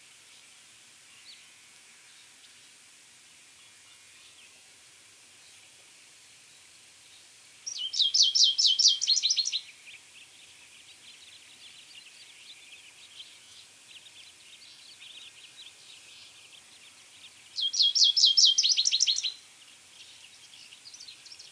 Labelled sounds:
American Goldfinch (Spinus tristis)
- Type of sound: song